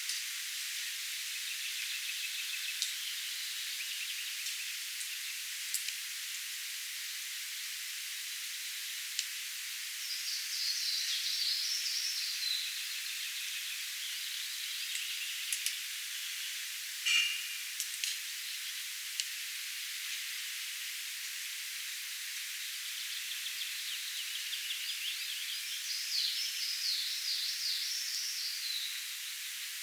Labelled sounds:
Two-barred Warbler (Phylloscopus plumbeitarsus)
- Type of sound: song